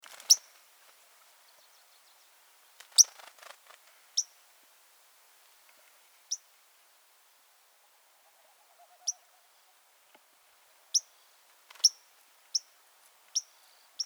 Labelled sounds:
White-crowned Sparrow (Zonotrichia leucophrys)
- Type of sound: call, song
- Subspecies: gambelii
- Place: Maclaran River, Denali Highway (near Cantwell), Matanuska-Susitna, Alaska, United States
- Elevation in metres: 900
- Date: 2015-06-10 06:52